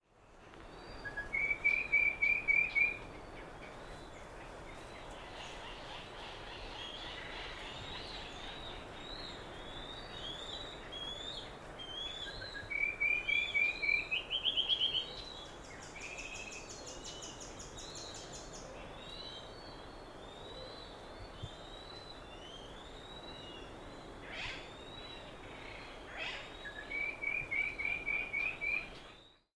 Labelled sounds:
Seychelles Warbler (Acrocephalus sechellensis)
- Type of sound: song
- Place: S shore Aride Is., Seychelles
- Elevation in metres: 20
- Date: 2019-10-23 12:00
- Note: Full song given by adult; one of several in area; seen well near viewpoint above cliff on Aride. Same bird as featured in XC506353. Cackling heard in background may be White Tern (or possibly Common or Lesser Noddy?)